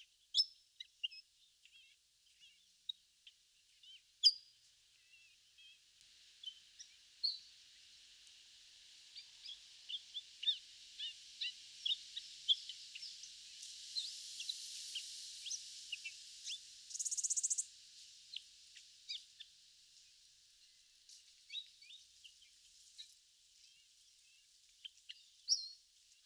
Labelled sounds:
Grey Silky-flycatcher (Ptiliogonys cinereus)
- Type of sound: song